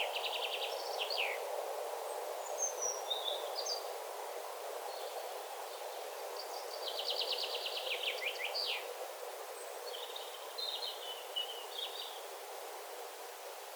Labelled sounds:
European Robin (Erithacus rubecula)
- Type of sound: song